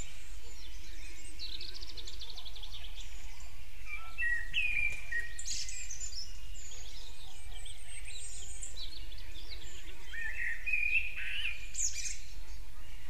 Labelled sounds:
Common Blackbird (Turdus merula)
- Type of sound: song